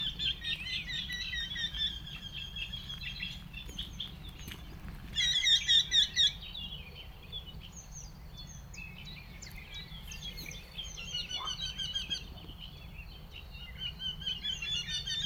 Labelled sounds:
Eurasian Wryneck (Jynx torquilla)
- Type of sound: duet, song
- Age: adult
- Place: Arrondissement de Grenoble (near Crolles), Isere, Auvergne-Rhône-Alpes, France
- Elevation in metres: 240
- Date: 2022-05-03 09:30
- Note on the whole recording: minimum 2 Wrynecks singing at each other, maybe a third nearby but not sure